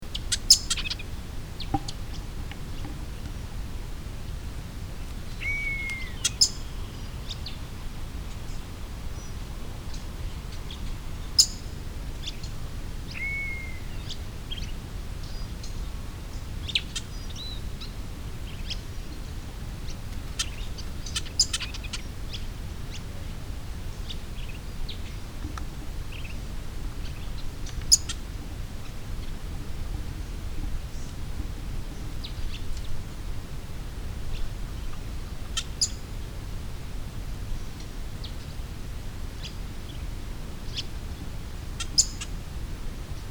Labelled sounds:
Cinereous Finch (Piezorina cinerea)
- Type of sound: call
- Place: Bosque de Pómac, north of Chiclayo, Lambayeque, Peru
- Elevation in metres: 200
- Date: 2008-08-01 10:50
- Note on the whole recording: Also a Hawk in the background. Saw Variable and Harris's